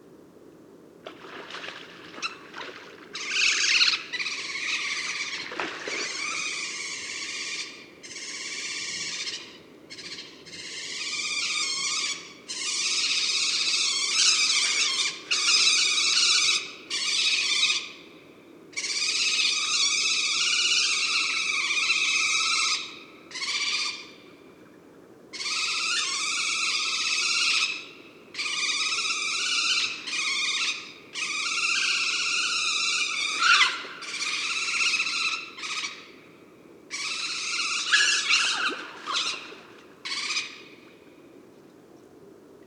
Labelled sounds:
Little Grebe (Tachybaptus ruficollis)
- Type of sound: song